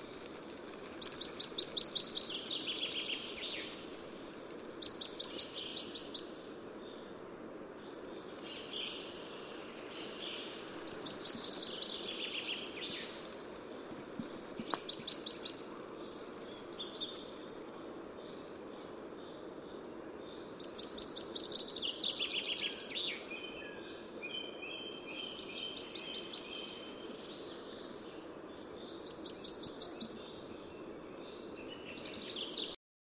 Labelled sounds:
Coal Tit (Periparus ater)
- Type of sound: song